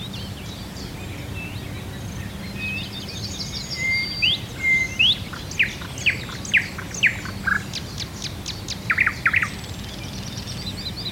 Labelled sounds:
Thrush Nightingale (Luscinia luscinia)
- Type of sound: song